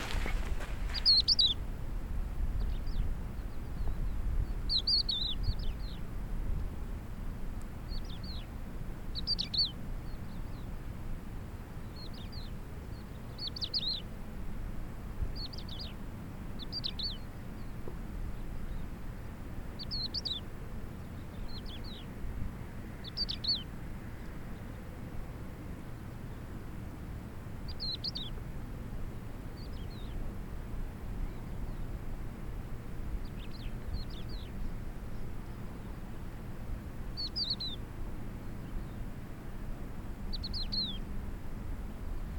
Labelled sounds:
Crested Lark (Galerida cristata)
- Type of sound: call
- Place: Besh Barmag, Azerbaijan
- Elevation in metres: -10
- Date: 2018-09-23 10:00